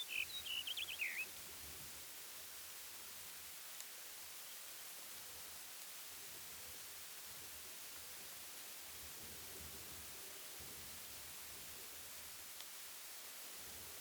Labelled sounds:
Common Rock Thrush (Monticola saxatilis)